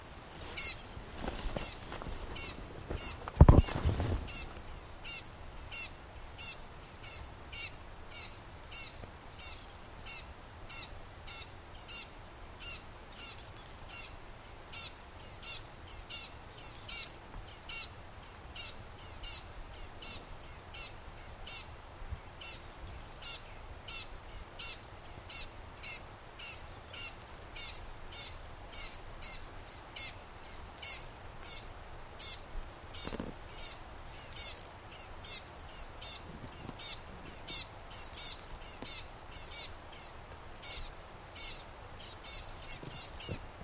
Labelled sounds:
Black-capped Tyrannulet (Phyllomyias nigrocapillus)
- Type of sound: song
- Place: PNN Chingaza, sector Palacio, Colombia
- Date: 2005-06-21 7:29
- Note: Tambien un Synallaxis?? O era un reclamo de schizoeca??